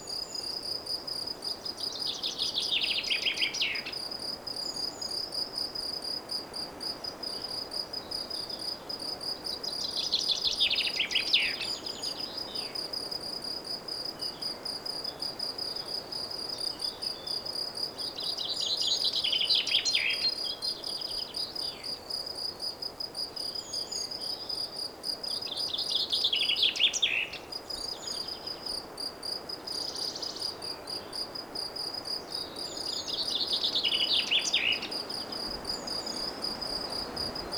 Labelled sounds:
Common Chaffinch (Fringilla coelebs)
- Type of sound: song